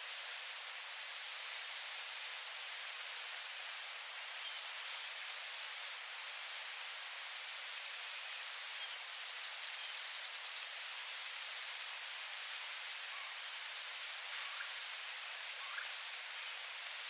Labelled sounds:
Bachman's Sparrow (Peucaea aestivalis)
- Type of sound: song